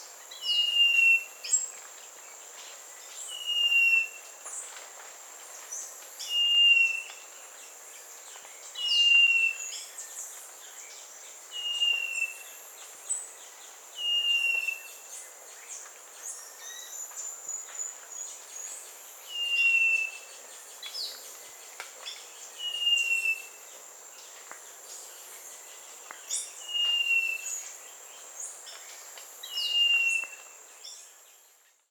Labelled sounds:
Tawny-crowned Greenlet (Tunchiornis ochraceiceps)
- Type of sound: song
- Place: Reserva Natural La Isla Escondida, Orito, Putumayo, Colombia
- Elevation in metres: 850
- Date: 2020-12-19 14:00